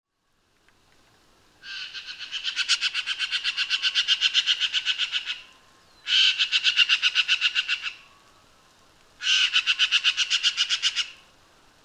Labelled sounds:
Red-billed Blue Magpie (Urocissa erythroryncha)
- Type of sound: call
- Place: Cloud's End, Uttarakhand, India
- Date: 2019-04-18 5:54